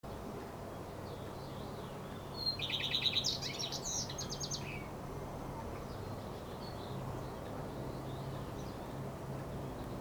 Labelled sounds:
Common Redstart (Phoenicurus phoenicurus)
- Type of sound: song
- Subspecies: phoenicurus
- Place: Viktoriya, gorod Cheboksary, Chuvashia, Russian Federation
- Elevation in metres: 120
- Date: 2019-06-02 16:00